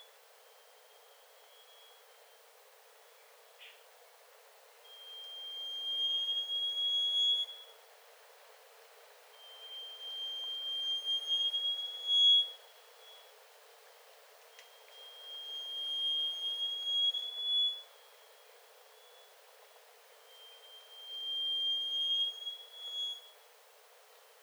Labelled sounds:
Black-and-gold Cotinga (Lipaugus ater)
- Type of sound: song